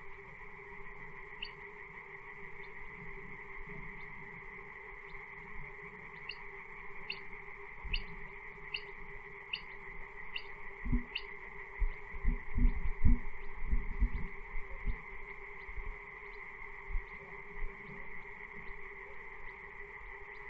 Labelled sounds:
Spotted Crake (Porzana porzana)
- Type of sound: song